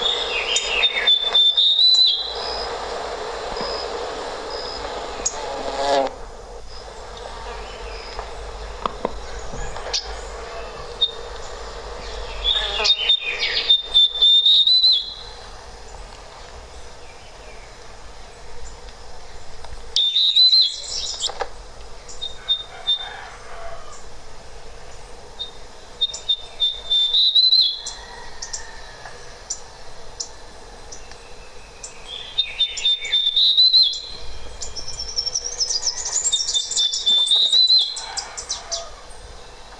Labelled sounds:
Grey-and-gold Warbler (Myiothlypis fraseri)
- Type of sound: song
- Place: Vilcabamba, Loja, Ecuador
- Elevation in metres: 1600
- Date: 1999-11-13 08:00
- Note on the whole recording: Way Agua de Hierro